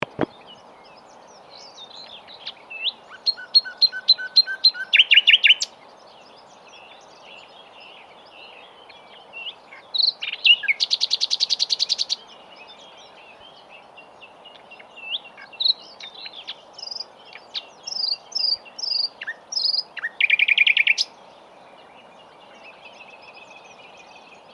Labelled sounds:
Common Nightingale (Luscinia megarhynchos)
- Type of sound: song
- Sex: male
- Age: adult
- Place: Great Britain (near Peterborough), Peterborough, England, United Kingdom
- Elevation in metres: 10
- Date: 2020-05-20 08:30
- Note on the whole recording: Singing male with rival male 75m away in same patch of Hawthorn scrub